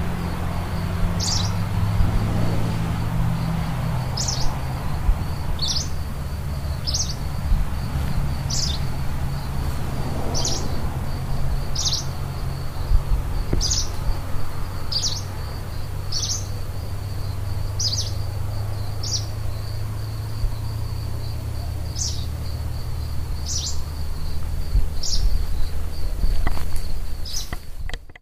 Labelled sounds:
Green Warbler (Phylloscopus nitidus)
- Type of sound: call